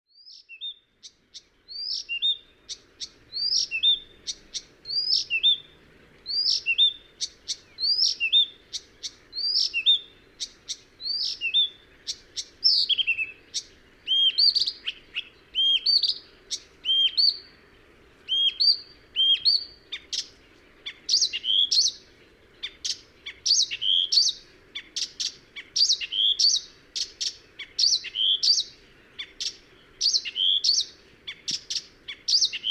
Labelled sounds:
Blyth's Reed Warbler (Acrocephalus dumetorum)
- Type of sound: song
- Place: Warfleth Deichstraße 93 (near Berne), Niedersachsen, Germany
- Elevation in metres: 0
- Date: 2019-06-01 02:30